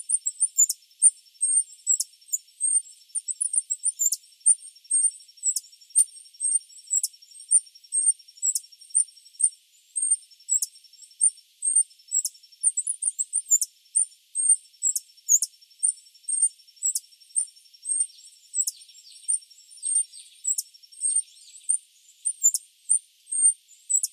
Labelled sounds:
Grey-chinned Hermit (Phaethornis griseogularis)
- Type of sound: song